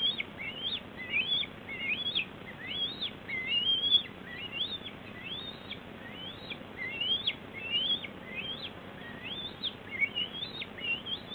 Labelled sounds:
Crested Honey Buzzard (Pernis ptilorhynchus)
- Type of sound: begging call